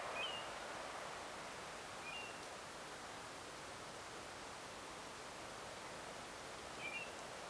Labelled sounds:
European Golden Plover (Pluvialis apricaria)
- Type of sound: nocturnal flight call
- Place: Amersfoort, Amersfoort, Utrecht, Netherlands
- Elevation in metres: 30
- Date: 2020-03-08 02:43